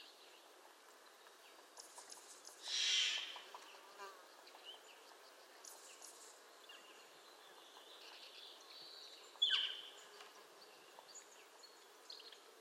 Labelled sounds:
Steller's Jay (Cyanocitta stelleri)
- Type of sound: call